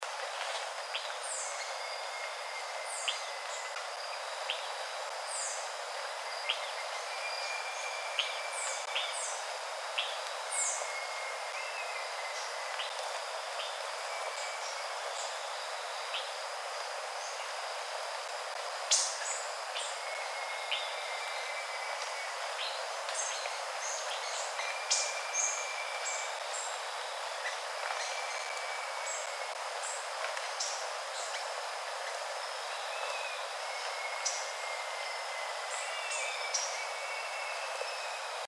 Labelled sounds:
Black-fronted Piping Guan (Pipile jacutinga)
- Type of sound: alarm call
- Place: Parque Estadual Intervales, SP, Brazil
- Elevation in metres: 750
- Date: 2008-04-07 10:46
- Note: Distance of 50+m. Poor quality recording, high pass filter above 530Hz